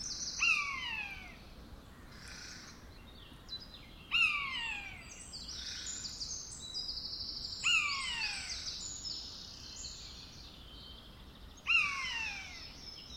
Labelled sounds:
Common Buzzard (Buteo buteo)
- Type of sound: call